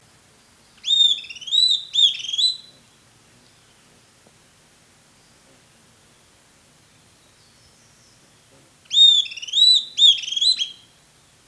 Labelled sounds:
Southern Antpipit (Corythopis delalandi)
- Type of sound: song
- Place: Carmo road, Rio de Janeiro, Brazil
- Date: 2004-07-28 07:00
- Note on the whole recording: ID certainty 100%. (Archiv. tape 325 side A track 37 seq. A)